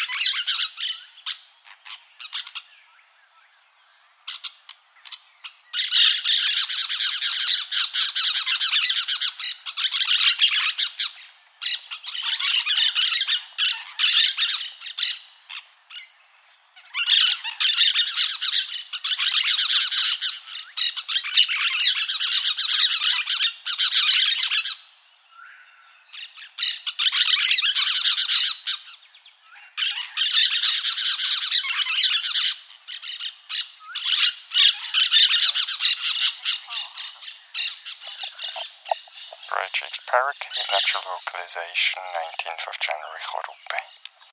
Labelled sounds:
Grey-cheeked Parakeet (Brotogeris pyrrhoptera)
- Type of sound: call